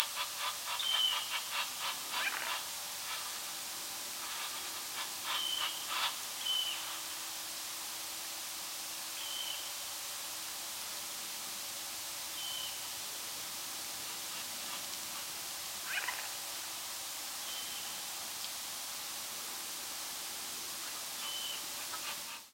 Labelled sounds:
Dunlin (Calidris alpina)
- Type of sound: call
- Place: Fußgängerbrücke am alten Hafen (near Eggenstein-Leopoldshafen), Karlsruhe, Baden-Württemberg, Germany
- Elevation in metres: 100
- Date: 2018-10-03 20:00